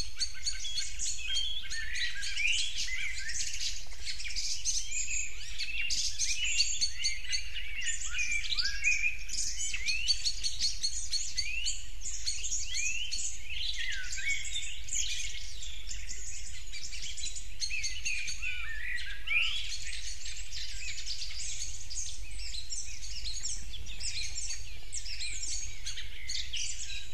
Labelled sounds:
Song Thrush (Turdus philomelos)
- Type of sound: song